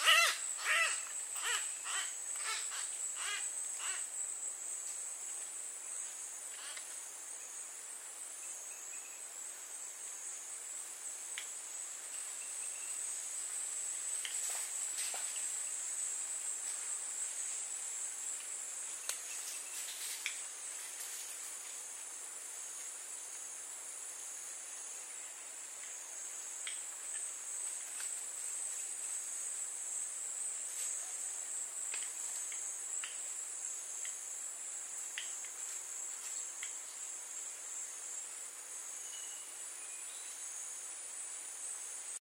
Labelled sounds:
Guianan Cock-of-the-rock (Rupicola rupicola)
- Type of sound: call